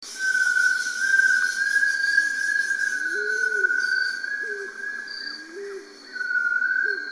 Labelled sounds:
Variegated Tinamou (Crypturellus variegatus)
- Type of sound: song
- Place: RPPN Estação Veracel, Porto Seguro, Bahia, Brazil
- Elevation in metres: 90
- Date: 2017-04-04 07:00
- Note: FCF2050 - Fonoteca Casa da Floresta